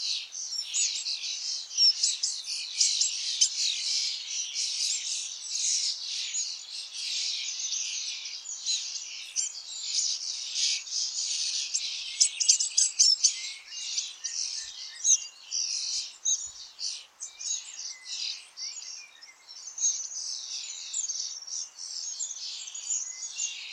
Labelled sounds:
Spotless Starling (Sturnus unicolor)